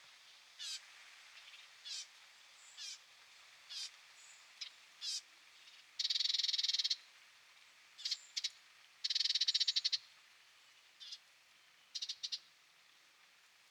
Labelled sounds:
Melodious Warbler (Hippolais polyglotta)
- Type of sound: alarm call, begging call
- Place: Arrondissement de Montbard (near Chassey), Côte-d'Or, Bourgogne-Franche-Comté, France
- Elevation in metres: 340
- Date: 2023-07-31 08:00